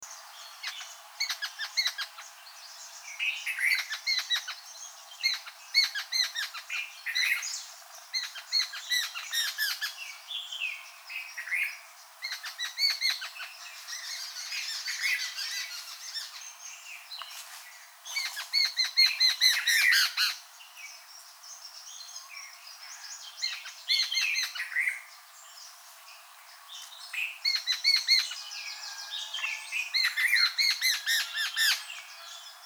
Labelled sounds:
Jungle Babbler (Argya striata)
- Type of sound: call, song
- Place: Aldona, North Goa, Goa, India
- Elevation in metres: 0
- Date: 2012-11-26 15:40